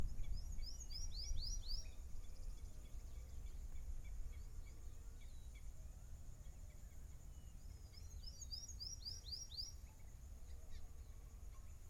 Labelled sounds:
Morelet's Seedeater (Sporophila morelleti)
- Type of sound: song
- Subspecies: sharpei
- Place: Presa Vicente Guerrero, Tamaulipas, Mexico
- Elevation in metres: 150
- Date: 2010-04-30 9:30